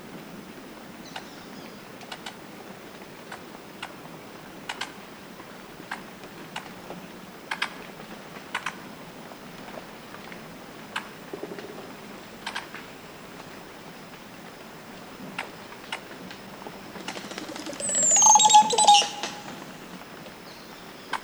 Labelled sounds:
Green Oropendola (Psarocolius viridis)